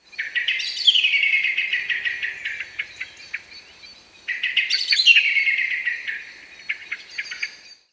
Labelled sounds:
Common Blackbird (Turdus merula)
- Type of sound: alarm call
- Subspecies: merula
- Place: Sierra de las Nieves (near Ojén), Málaga, Andalusia, Spain
- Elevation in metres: 850
- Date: 2014-06-09 20:00